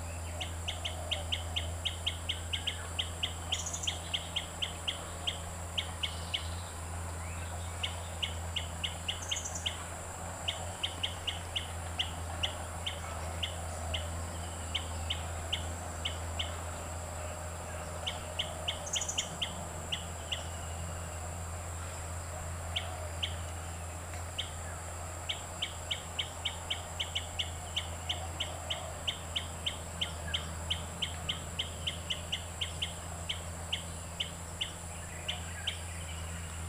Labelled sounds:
Blue-tailed Bee-eater (Merops philippinus)
- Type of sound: call